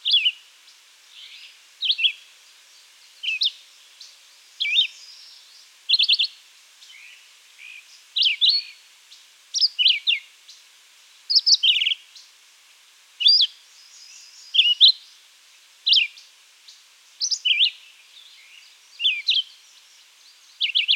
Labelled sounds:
Red-eyed Vireo (Vireo olivaceus)
- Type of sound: song